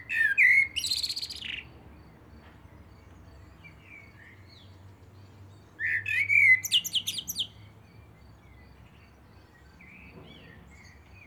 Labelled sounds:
Common Blackbird (Turdus merula)
- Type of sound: song